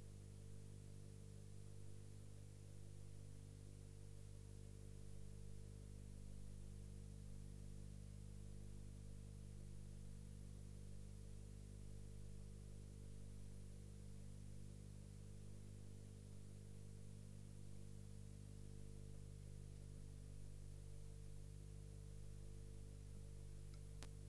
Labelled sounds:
Cyprian Plump Bush-cricket (Isophya mavromoustakisi)
- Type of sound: calling song